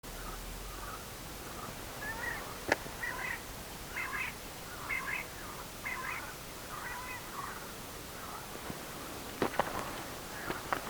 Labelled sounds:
Common Quail (Coturnix coturnix)
- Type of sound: call, song
- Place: Indyrchi, Yantikovsky District, Chuvashia Republic, Russian Federation
- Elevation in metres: 160
- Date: 2022-07-03 01:00